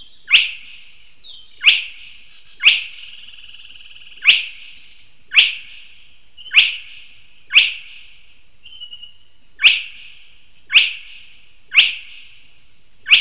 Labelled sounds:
Spotted Crake (Porzana porzana)
- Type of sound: song